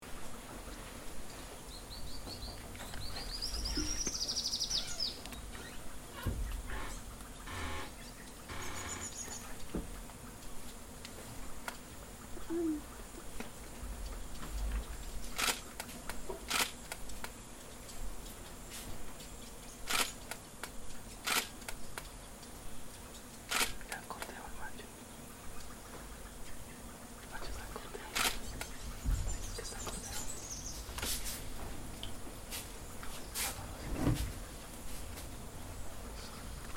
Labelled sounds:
Olive-bellied Sunbird (Cinnyris chloropygius)
- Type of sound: song
- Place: Lobeke National Park, Petite savanna, Cameroon
- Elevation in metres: 420
- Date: 2019-03-13 10:00
- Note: Same breeding pair as XC485367